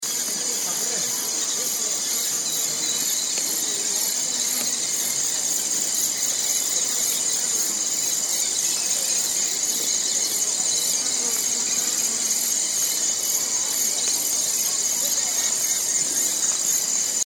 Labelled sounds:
Amur Falcon (Falco amurensis)
- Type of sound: call, flight call
- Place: Wokha, Nagaland, India
- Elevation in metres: 380
- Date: 2018-10-28 09:30
- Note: Time stamp on the meta data is Eastern US time, but the things were recorded in India. This was in the evening, roosting birds congregating. Again thousands of them swirling in the sky